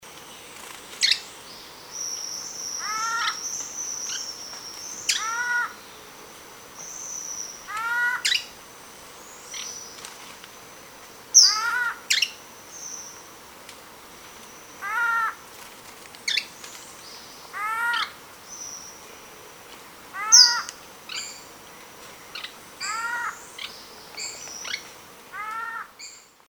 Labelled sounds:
Ochre-bellied Flycatcher (Mionectes oleagineus)
- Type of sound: call
- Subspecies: oleagineus
- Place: Estação Ecológica de Murici, Alagoas, Brazil
- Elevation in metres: 550
- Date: 2001-11-11 07:47
- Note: Humid forest. After playback